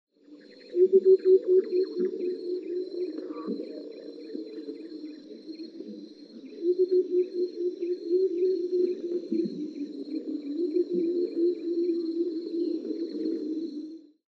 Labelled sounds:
Coppery-tailed Coucal (Centropus cupreicaudus)
- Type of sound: song
- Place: Lake Mweru around Chabilikila, Luapula province, Zambia
- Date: 2016-09-18 05:30